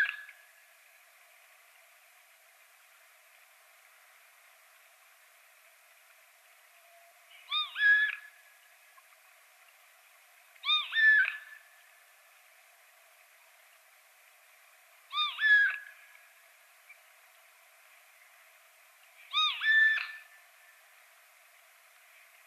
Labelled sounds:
Eurasian Jay (Garrulus glandarius)
- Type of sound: song